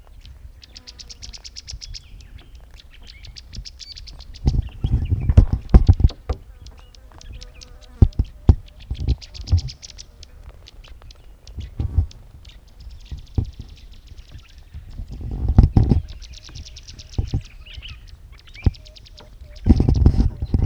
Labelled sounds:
Black-chested Prinia (Prinia flavicans)
- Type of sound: call
- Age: adult
- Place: Grootfontein, Dewettsdorp area, Free State, South Africa
- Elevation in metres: 1400
- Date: 2023-04-08 09:30